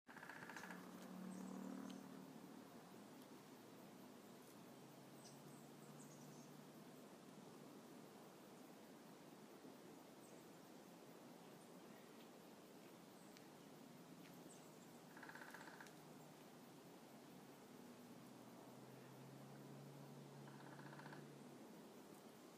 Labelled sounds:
Downy Woodpecker (Dryobates pubescens)
- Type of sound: drumming
- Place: Bolinas Lagoon, Marin County, California, United States
- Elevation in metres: 0
- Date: 2015-07-27 18:30
- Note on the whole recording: Drumming from a tree about 30ft above me